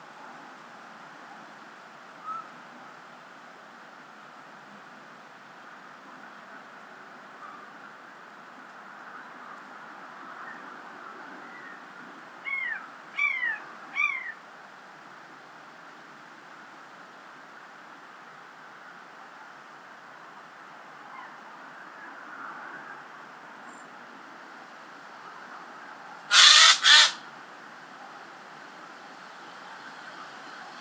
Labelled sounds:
Common Blackbird (Turdus merula)